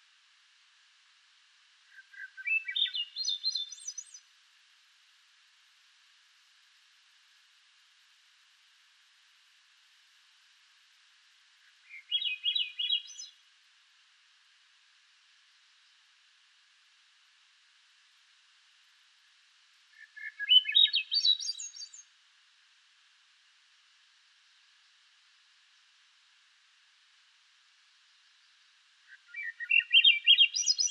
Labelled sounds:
Swainson's Thrush (Catharus ustulatus)
- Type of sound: song